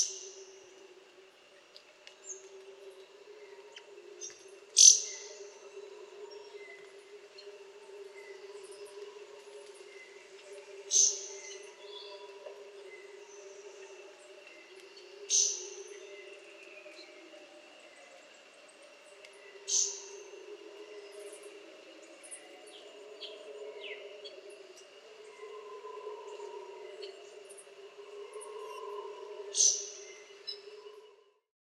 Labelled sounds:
Yellow-green Grosbeak (Caryothraustes canadensis)
- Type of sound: call